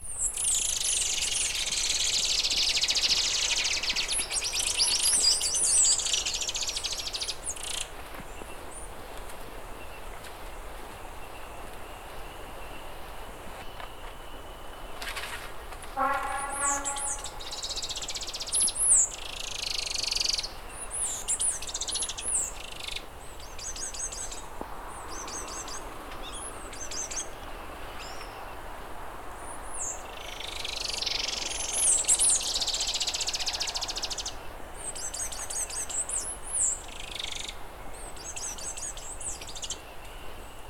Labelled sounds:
Ochre-breasted Brushfinch (Atlapetes semirufus)
- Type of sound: call
- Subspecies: zimmeri
- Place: Matamula area, Tachira, Venezuela
- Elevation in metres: 1600
- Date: 1996-12-27 06:00
- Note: ID certainty 90%. (Archiv. tape 51 side A track 17 seq. C)